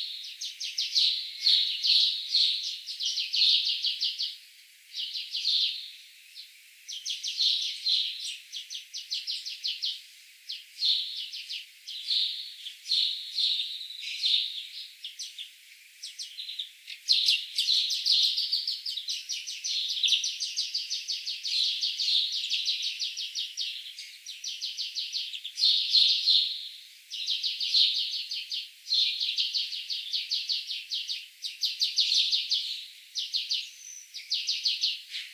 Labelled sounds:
Common Chaffinch (Fringilla coelebs)
- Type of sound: song
- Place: Augsburg, Vogelmauer 13, Germany
- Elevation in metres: 480
- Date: 2015-04-17